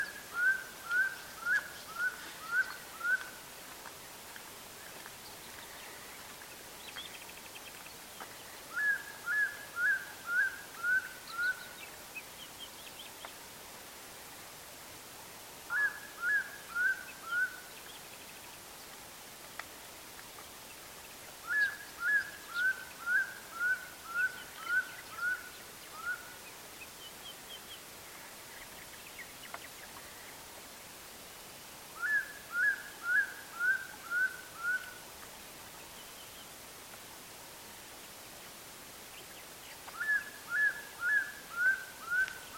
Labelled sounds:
Common Scimitarbill (Rhinopomastus cyanomelas)
- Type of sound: call
- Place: Cradock (near Mount Zebra National Park), Stormberg District, Eastern Cape, South Africa
- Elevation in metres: 1200
- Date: 2017-09-09 08:00